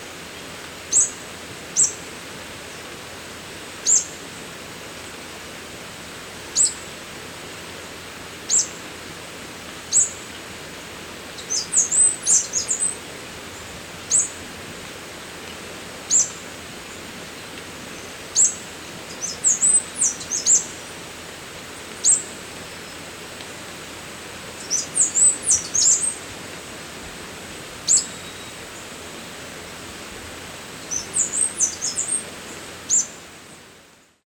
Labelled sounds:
Orange-billed Sparrow (Arremon aurantiirostris)
- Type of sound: song